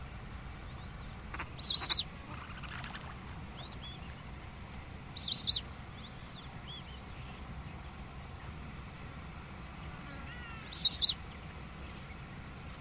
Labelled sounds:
White-faced Whistling Duck (Dendrocygna viduata)
- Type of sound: call
- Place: Grahamstown, Western District, Eastern Cape, South Africa
- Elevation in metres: 600
- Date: 2016-03-15 15:00
- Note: A call from a whistling duck sitting on the bank of a setting pond